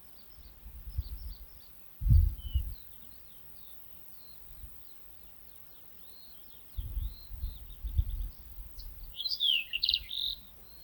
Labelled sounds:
Black-headed Bunting (Emberiza melanocephala)
- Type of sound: song